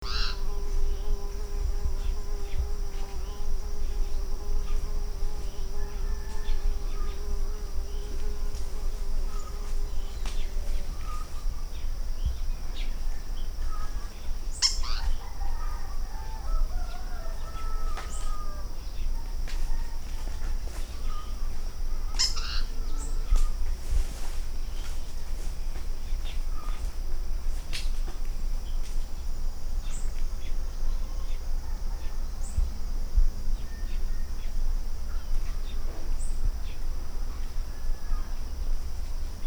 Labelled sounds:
Little Cuckoo (Coccycua minuta)
- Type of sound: song
- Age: adult
- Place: Distrito Metropolitano de Quito, Pichincha, Parroquia Nanegalito, Nueva Granada, Hacienda Los Yumbos, Ecuador
- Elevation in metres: 1600
- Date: 2021-10-10 10:16